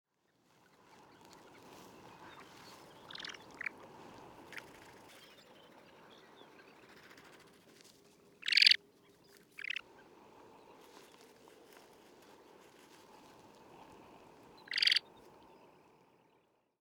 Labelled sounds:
Long-billed Dowitcher (Limnodromus scolopaceus)
- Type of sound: call
- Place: Barrow, North Slope Borough, Alaska, United States
- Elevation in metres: 0
- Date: 2017-06-14 07:53